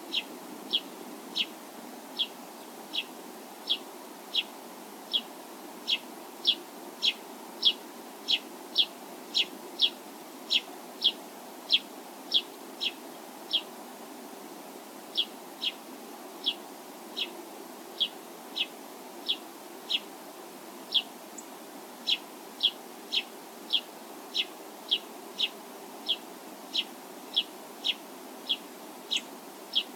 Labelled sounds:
Eurasian Tree Sparrow (Passer montanus)